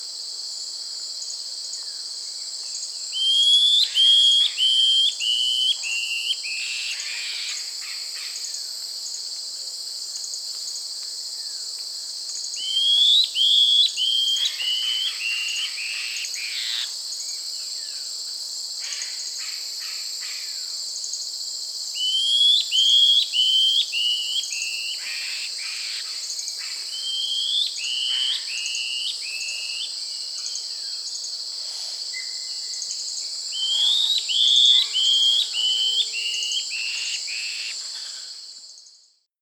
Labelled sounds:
White-throated Antbird (Oneillornis salvini)
- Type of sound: song
- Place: Reserva Natural Palmarí, Rio Javarí, AM, Brazil
- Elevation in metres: 80
- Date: 2020-10-19 09:00